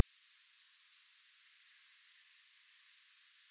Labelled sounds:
Meadow Pipit (Anthus pratensis)
- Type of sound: flight call
- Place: Maarn, Utrechtse Heuvelrug, Utrecht, Netherlands
- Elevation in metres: 10
- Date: 2018-10-20 01:00